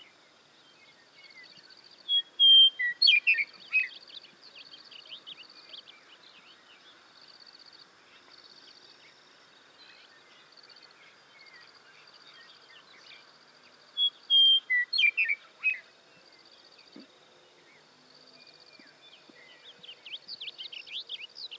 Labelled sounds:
Western Meadowlark (Sturnella neglecta)